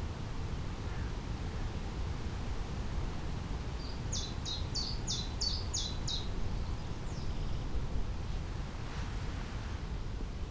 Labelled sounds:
Common Chiffchaff (Phylloscopus collybita)
- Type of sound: song